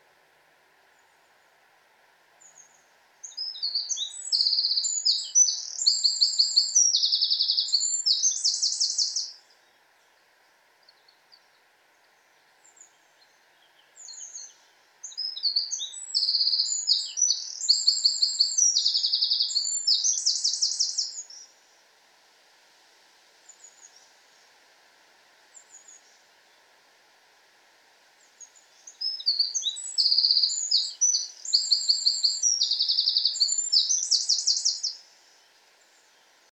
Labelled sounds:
Eurasian Wren (Troglodytes troglodytes)
- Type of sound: song